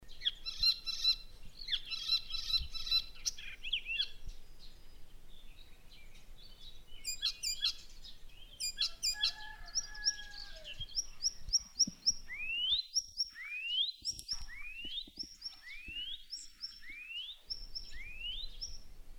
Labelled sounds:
Icterine Warbler (Hippolais icterina)
- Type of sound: song
- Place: Gmina Białowieża (near Budy), Hajnówka County, Podlaskie Voivodeship, Poland
- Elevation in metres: 150
- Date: 2015-06-07 07:00